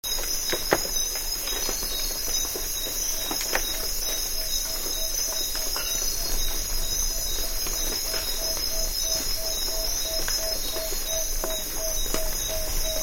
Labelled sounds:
Tawny-bellied Screech Owl (Megascops watsonii)
- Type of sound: song
- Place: Cristalino Jungle Lodge, MT, Brazil
- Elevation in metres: 260
- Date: 2003-04-04 01:02
- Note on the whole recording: forest edge, beside lodge